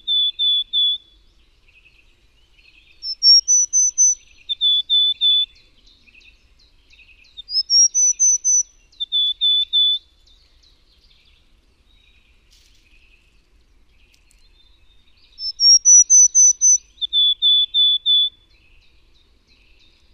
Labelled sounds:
Willow Tit (Poecile montanus)
- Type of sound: song